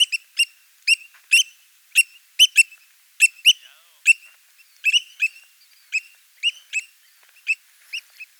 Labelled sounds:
American Oystercatcher (Haematopus palliatus)
- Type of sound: alarm call, call
- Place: Paredones, Ahome, Sinaloa, Mexico
- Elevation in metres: 0
- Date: 2020-06-15 08:00